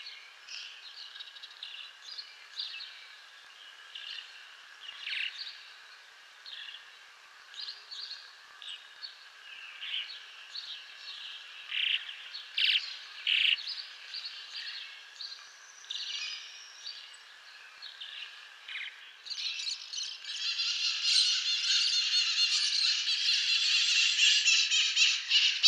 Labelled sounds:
Southern Martin (Progne elegans)
- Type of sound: call